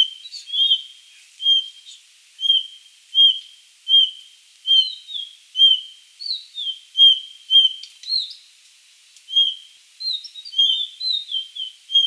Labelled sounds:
Iringa Akalat (Sheppardia lowei)
- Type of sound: song